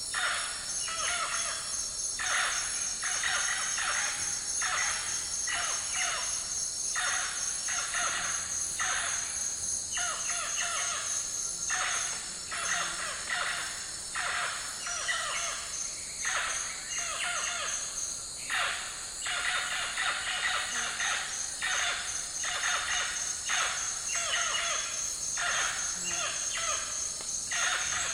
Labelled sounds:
Southern Mealy Amazon (Amazona farinosa)